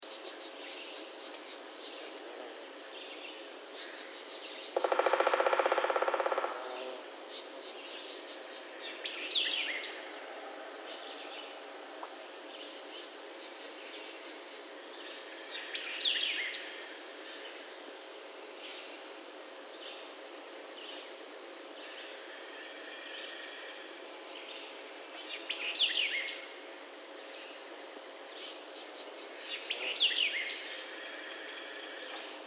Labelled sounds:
Pileated Woodpecker (Dryocopus pileatus)
- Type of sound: call, drumming
- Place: Jasper, Jasper County, Texas, United States
- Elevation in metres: 30
- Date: 2018-05-31 08:46
- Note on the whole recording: Pileated Woodpecker recorded on County Road 155 Jasper County TX. 300 Hz high pass filter and volume maximized. Call at 1:11